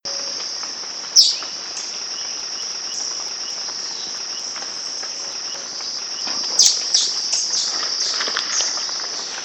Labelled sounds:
American Pygmy Kingfisher (Chloroceryle aenea)
- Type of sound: call, flight call
- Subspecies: aenea
- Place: Cuyabeno National Park, Scumbios, Ecuador
- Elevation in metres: 220
- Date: 2013-05-10 06:30
- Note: In terra firme forest near water. The first chip-note is when it is perched, then when it flies off